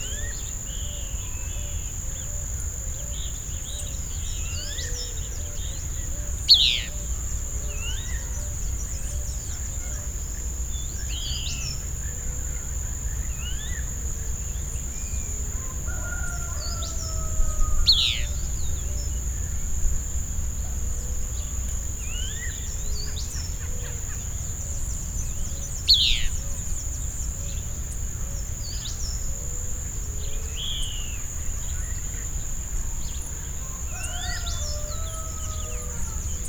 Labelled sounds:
Lesser Elaenia (Elaenia chiriquensis)
- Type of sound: song